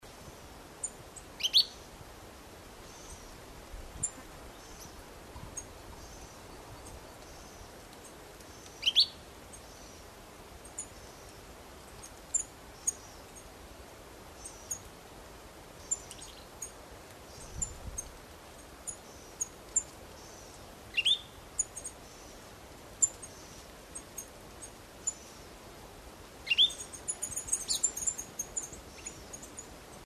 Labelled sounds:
Tawny-crowned Pygmy Tyrant (Euscarthmus meloryphus)
- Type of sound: call, song
- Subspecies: fulviceps
- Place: Parque Nacional Machalilla, Manabí, Ecuador
- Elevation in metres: 70
- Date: 2013-07-11 11:00